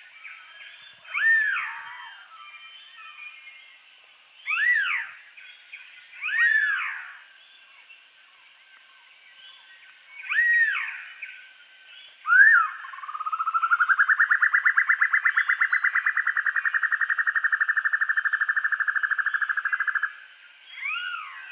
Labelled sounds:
Banded Broadbill (Eurylaimus javanicus)